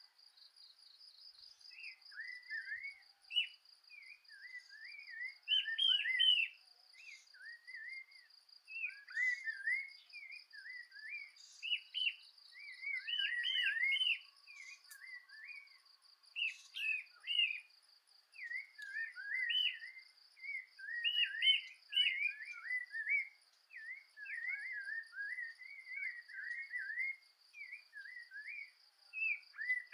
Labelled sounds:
Abbott's Babbler (Malacocincla abbotti)